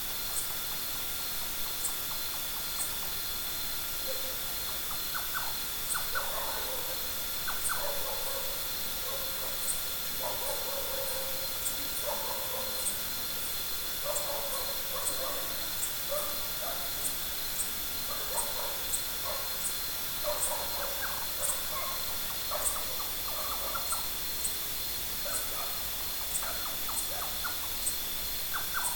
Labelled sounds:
Philippine Nightjar (Caprimulgus manillensis)
- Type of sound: call